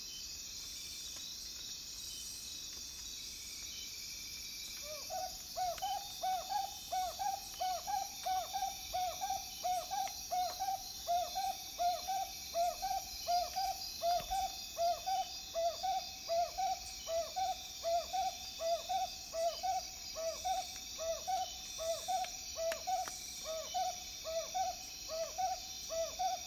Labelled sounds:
Marbled Wood Quail (Odontophorus gujanensis)
- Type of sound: song
- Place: Reserva Natural La Isla Escondida, Colombia
- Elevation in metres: 850
- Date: 2020-01-28 19:00
- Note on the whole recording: Surprised to hear at at almost pitch dark